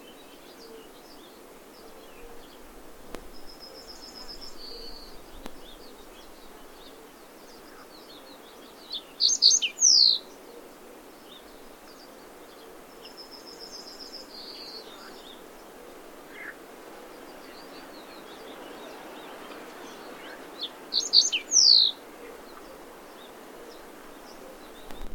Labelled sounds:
Common Reed Bunting (Emberiza schoeniclus)
- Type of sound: song